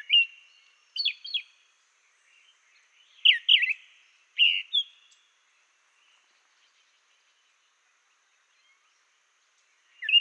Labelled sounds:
Black Thrush (Turdus infuscatus)
- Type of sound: song